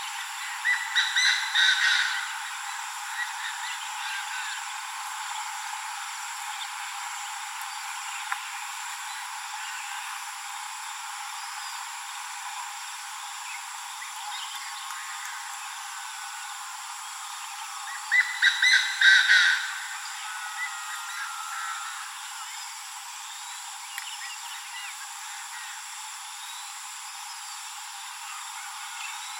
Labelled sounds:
Chinese Francolin (Francolinus pintadeanus)
- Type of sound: call